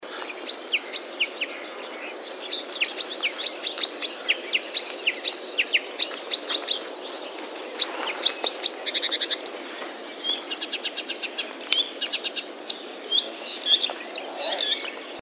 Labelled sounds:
Blyth's Reed Warbler (Acrocephalus dumetorum)
- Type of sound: imitation, song, mimicry/imitation
- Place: Millingerwaard, Kijkhut, Kekerdom, Ubbergen, Gelderland, Netherlands
- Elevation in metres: 10
- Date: 2020-05-26 10:30